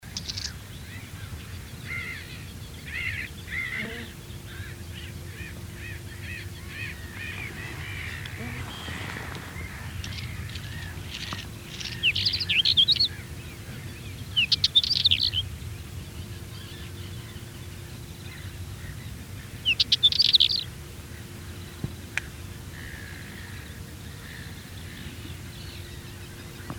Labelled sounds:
Northern Wheatear (Oenanthe oenanthe)
- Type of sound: song
- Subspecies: oenanthe
- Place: Sweden Hallands Väderö, Sweden
- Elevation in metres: 5
- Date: 2010-05-28 07:00